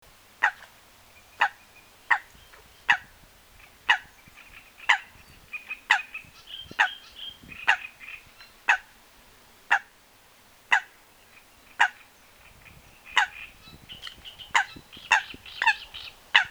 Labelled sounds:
Eurasian Coot (Fulica atra)
- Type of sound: call
- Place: Balatonlelle, Fonyódi, Somogy County, Hungary
- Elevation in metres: 5
- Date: 2018-05-21 12:30